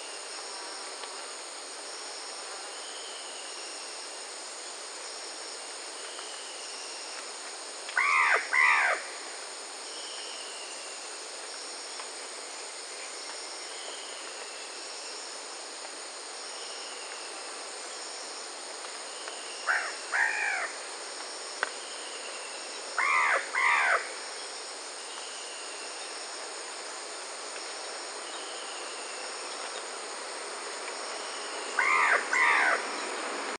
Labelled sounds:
Small Crow (Corvus samarensis)
- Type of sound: call